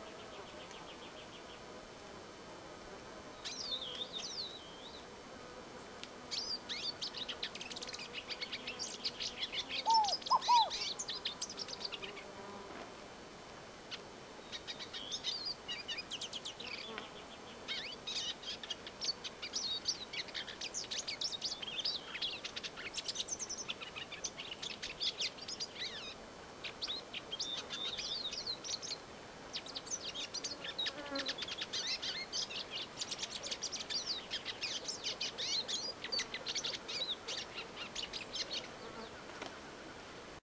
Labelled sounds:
Yellow-faced Siskin (Spinus yarrellii)
- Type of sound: song